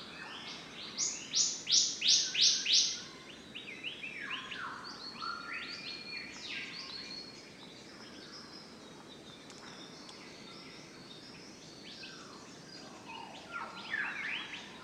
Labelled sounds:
Rufous Scrubbird (Atrichornis rufescens)